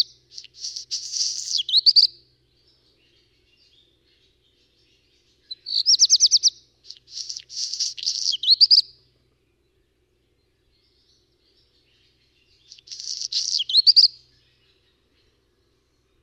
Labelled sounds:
Black Redstart (Phoenicurus ochruros)
- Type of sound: song